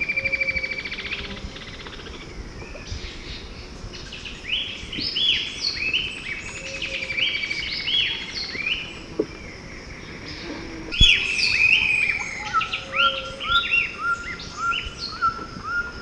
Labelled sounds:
Straight-billed Woodcreeper (Dendroplex picus)
- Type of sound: song